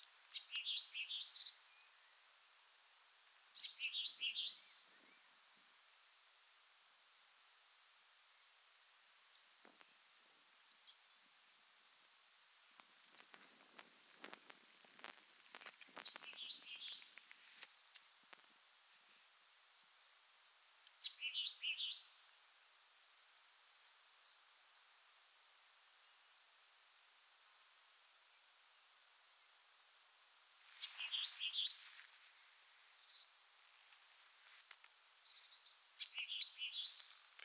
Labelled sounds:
Sombre Tit (Poecile lugubris)
- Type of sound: call
- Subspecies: anatoliae
- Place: Silifke, Mersin, Turkey
- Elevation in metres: 1300
- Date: 2023-05-05 08:15